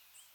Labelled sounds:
Long-tailed Tit (Aegithalos caudatus)
- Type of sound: call
- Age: adult
- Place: Arrondissement de Gex (near Divonne-les-Bains), Ain, Auvergne-Rhône-Alpes, France
- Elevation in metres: 500
- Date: 2022-04-27 11:00